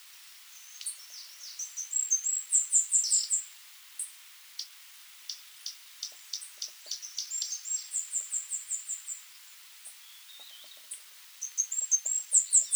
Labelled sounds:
Sao Francisco Sparrow (Arremon franciscanus)
- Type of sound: song